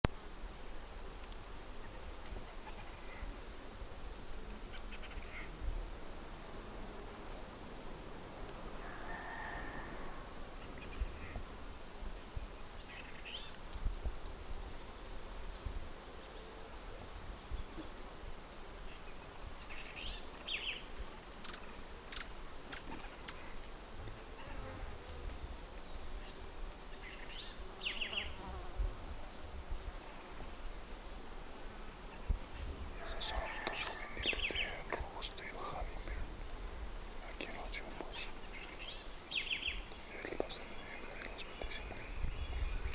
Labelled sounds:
Rufous-tailed Hummingbird (Amazilia tzacatl)
- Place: Distrito Metropolitano de Quito, Pichincha, Parroquia Nanegalito, Nueva Granada, Hacienda Los Yumbos, Ecuador
- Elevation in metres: 1600
- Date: 2019-11-01 13:47